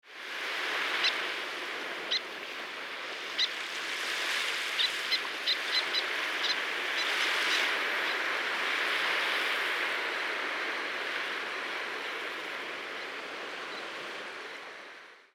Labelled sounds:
Saunders's Tern (Sternula saundersi)
- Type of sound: call
- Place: Azini Khour beach, Sirik, Hormozgan Province, Iran
- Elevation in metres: 10
- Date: 2017-04-11 11:21